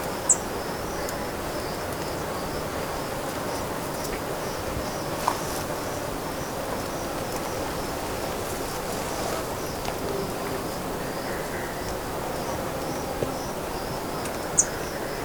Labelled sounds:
Red-faced Crimsonwing (Cryptospiza reichenovii)
- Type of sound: call
- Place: Rock wall, Chita Forest, southern Udzungwa Scarp (btw Funo and Suni camps), Tanzania
- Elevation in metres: 1348
- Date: 2019-07-22 13:50